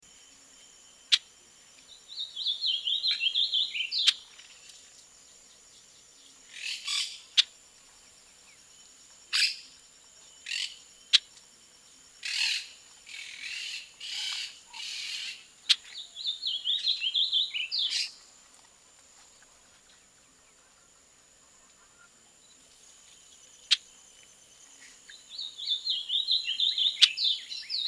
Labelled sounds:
Scarlet-headed Blackbird (Amblyramphus holosericeus)
- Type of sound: call
- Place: Transpantaneira km 100, Mato Grosso, Brazil
- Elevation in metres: 110
- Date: 2012-10-14 11:00
- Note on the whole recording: natural vocalization; calls from a male bird in a large roadside marsh with a heavy heliconia element